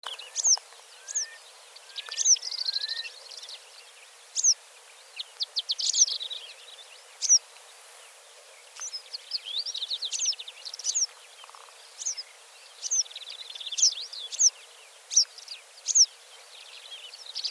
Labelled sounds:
Western Yellow Wagtail (Motacilla flava)
- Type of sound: call, song
- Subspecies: beema
- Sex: male
- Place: Aral District, Kyzylorda Province, Kazakhstan
- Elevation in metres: 100
- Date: 2014-04-29 06:00